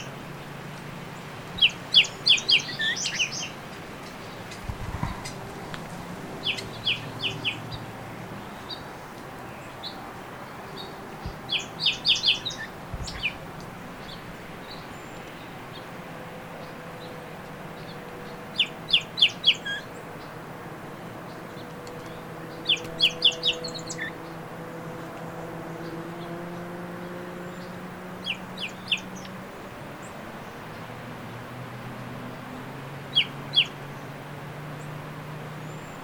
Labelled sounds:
Song Sparrow (Melospiza melodia)
- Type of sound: song